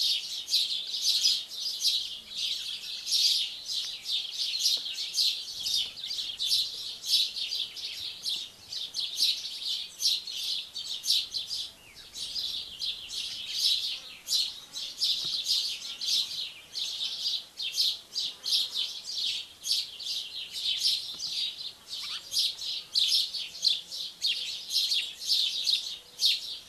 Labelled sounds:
House Sparrow (Passer domesticus)